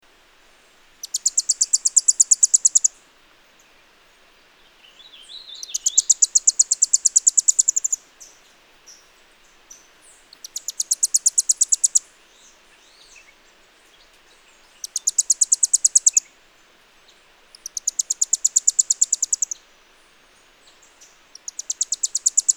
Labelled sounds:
Spectacled Prickletail (Siptornis striaticollis)
- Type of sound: song
- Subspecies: nortoni
- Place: Santa Cecilia track, above Paquisha, Zamora-Chinchipe, Ecuador
- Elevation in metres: 1750
- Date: 2011-08-09 08:00
- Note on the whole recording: in response to playback of XC85966; song from one bird in a large mixed species flock